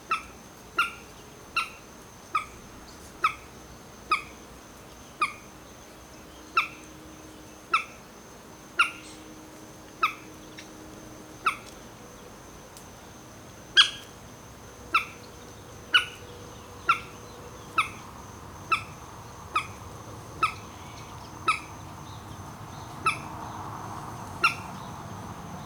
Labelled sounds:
Common Moorhen (Gallinula chloropus)
- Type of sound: call
- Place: Santiago (near Tavira), Tavira, Faro, Portugal
- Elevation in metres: 10
- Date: 2019-07-12 10:42